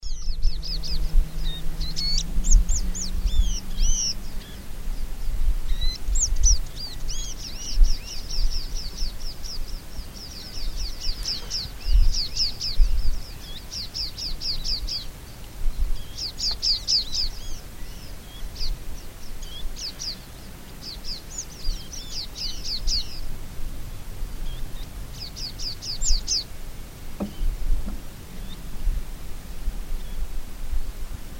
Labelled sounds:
Rufous-eared Warbler (Malcorus pectoralis)
- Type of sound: alarm call, call
- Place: Camdeboo National Park, Eastern Cape, South Africa
- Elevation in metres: 800
- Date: 2014-04-30 09:00